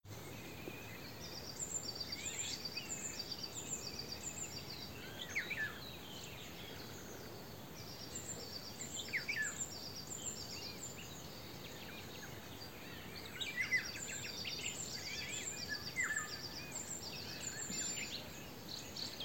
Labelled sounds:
Eurasian Golden Oriole (Oriolus oriolus)
- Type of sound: call, song
- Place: Cuenca Alta del Manzanares (near Soto del Real), Madrid, Comunidad de Madrid, Spain
- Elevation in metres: 900
- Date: 2020-05-02 9:51